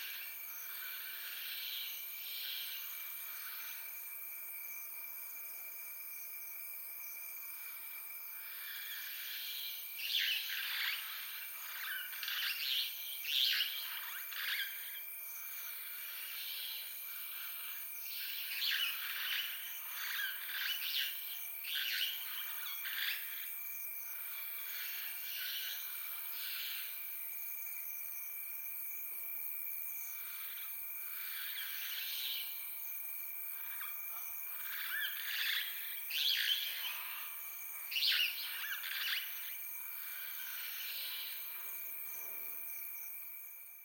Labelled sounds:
Long-tailed Glossy Starling (Lamprotornis caudatus)
- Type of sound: call